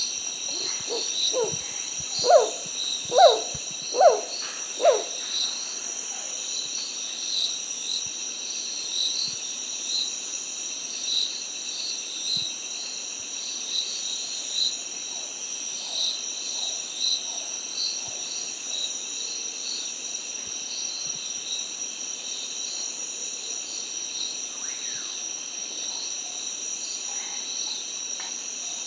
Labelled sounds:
Mottled Owl (Strix virgata)
- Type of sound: song
- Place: Mana Dulce, Cundinamarca, Colombia
- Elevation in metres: 380
- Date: 2020-04-01 20:30